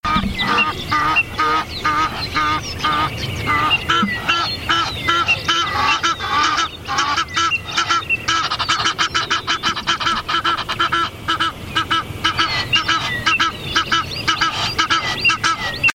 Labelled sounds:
Egyptian Goose (Alopochen aegyptiaca)
- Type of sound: call
- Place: Grahamstown, Western District, Eastern Cape, South Africa
- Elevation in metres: 600
- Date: 2015-08-16 09:30
- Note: Pair of geese seen and heard calling at sewage ponds in the morning in early spring